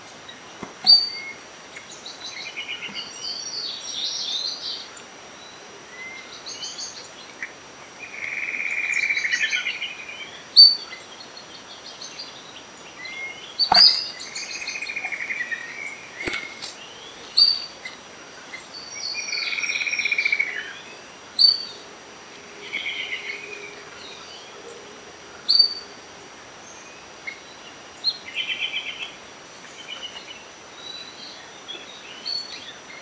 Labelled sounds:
Yellow-olive Flatbill (Tolmomyias sulphurescens)
- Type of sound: call
- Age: adult
- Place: Goiânia, Goiás, Fazenda Lageado, Brazil
- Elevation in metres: 900
- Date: 2021-06-11 9:44